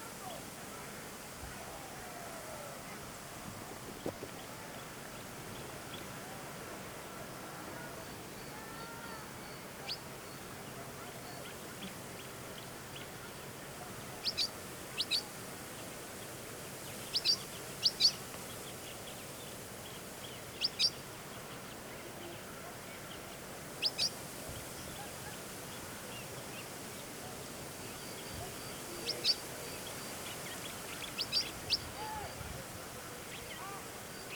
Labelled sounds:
Pin-tailed Whydah (Vidua macroura)